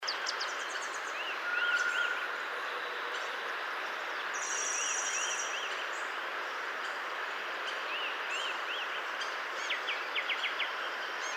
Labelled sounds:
Solitary Tinamou (Tinamus solitarius)
- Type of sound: song
- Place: Parque do Zizo, Sao Paulo state, Brazil
- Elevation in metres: 700
- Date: 2006-11-06 06:04